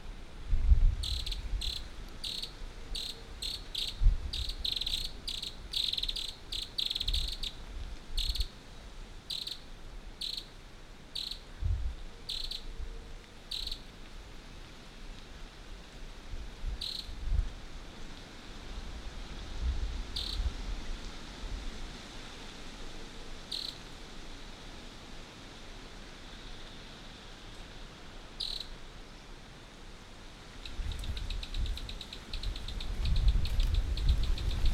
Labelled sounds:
Common Tody-Flycatcher (Todirostrum cinereum)
- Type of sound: call
- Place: La Habana, El Cutal, Beni dept., Bolivia
- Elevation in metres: 150
- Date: 2021-08-11 12:12
- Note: In dense scrub at noon. In sounds to me like Common Tody Flycatcher (Todirostrum cinereum) but I am not sure